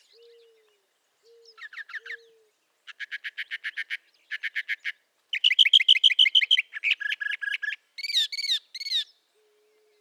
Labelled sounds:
Northern Mockingbird (Mimus polyglottos)